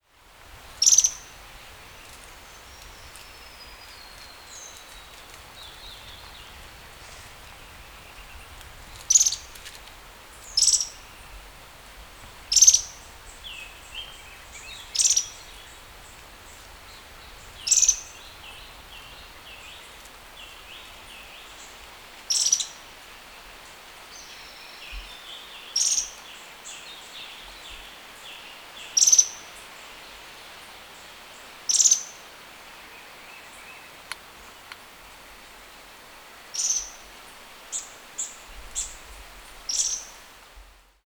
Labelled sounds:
Ochre-breasted Foliage-gleaner (Anabacerthia lichtensteini)
- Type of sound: begging call, call
- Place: Reserva Guaraní, Misiones, Argentina
- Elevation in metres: 460
- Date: 2018-07-18 10:00